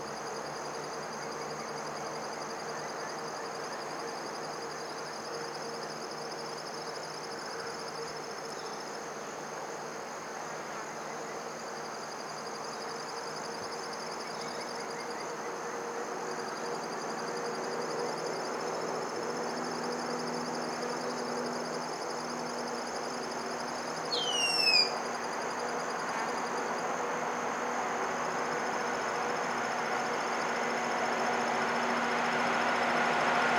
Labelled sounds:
Black-and-crimson Oriole (Oriolus cruentus)
- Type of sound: call